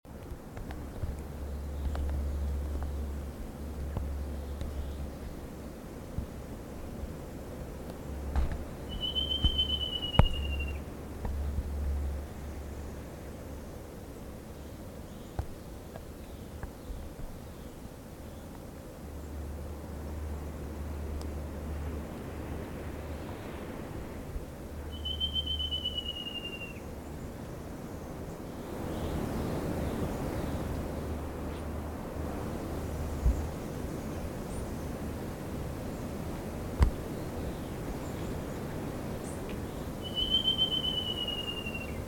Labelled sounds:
Slaty-crowned Antpitta (Grallaricula nana)
- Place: La Cristalina, Colombia
- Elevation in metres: 3300
- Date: 2002-02-20